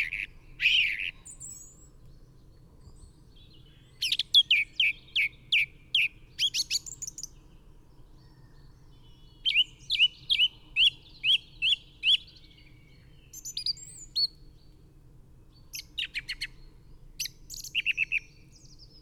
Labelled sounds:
Song Thrush (Turdus philomelos)
- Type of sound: song